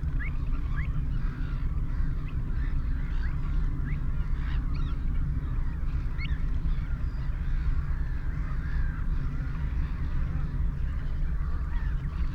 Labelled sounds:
Black-headed Gull (Chroicocephalus ridibundus)